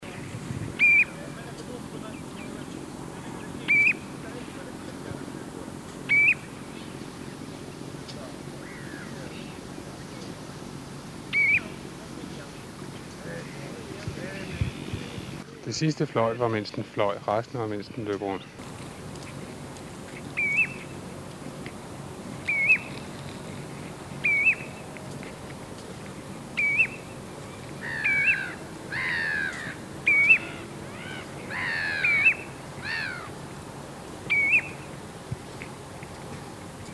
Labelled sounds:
Common Ringed Plover (Charadrius hiaticula)
- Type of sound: call
- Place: Oulu, Finland
- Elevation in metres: 0
- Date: 1982-06-27
- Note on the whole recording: Ref. tape A 336-341, -355